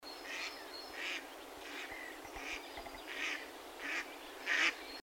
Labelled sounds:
Mallard (Anas platyrhynchos)
- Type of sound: call
- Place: Echinger Stausee, Lower Bavaria, Bavaria, Germany
- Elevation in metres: 400
- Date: 2017-05-03 10:00
- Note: Editing: High-pass filter, cutoff frequency 0.1kHz, some amplification. Equipment: Olympus WS-822 digital recorder with Audio-technica ATR 6550 shotgun